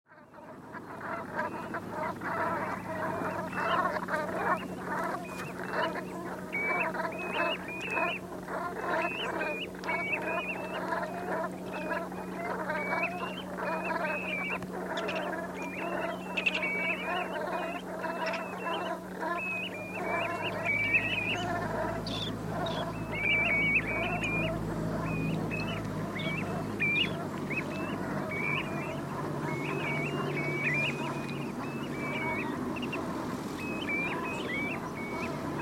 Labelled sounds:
Common Ringed Plover (Charadrius hiaticula)
- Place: Le Château-d'Oléron, Charente-Maritime, Nouvelle-Aquitaine, France
- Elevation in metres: 0
- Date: 2020-10-18 18:00